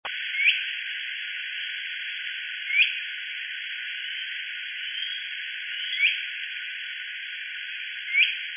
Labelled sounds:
Slender-footed Tyrannulet (Zimmerius gracilipes)
- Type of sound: tuweee?' call
- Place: La Selva Lodge, Sucumbios/Napo, Ecuador
- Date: 1996-07-12